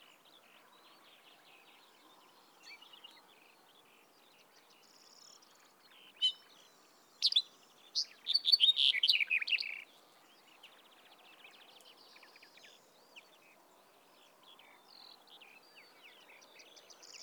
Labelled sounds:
Black-headed Bunting (Emberiza melanocephala)